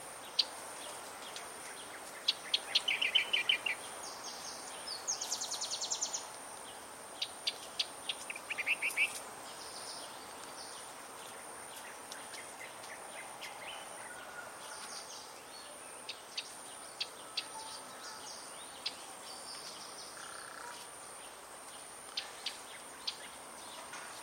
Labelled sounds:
African Yellow Warbler (Iduna natalensis)
- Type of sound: call, song
- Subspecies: massaica
- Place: UNEP Nature Trail In Gigiri UN Complex, Nairobi, Kenya
- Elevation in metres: 1700
- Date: 2014-11-06 15:00